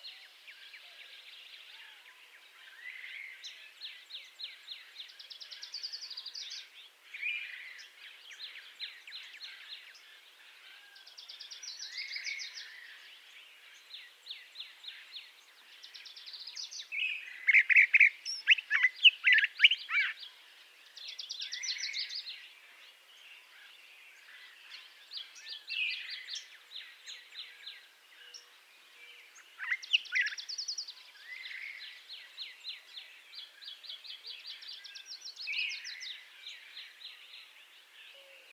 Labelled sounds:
Curve-billed Thrasher (Toxostoma curvirostre)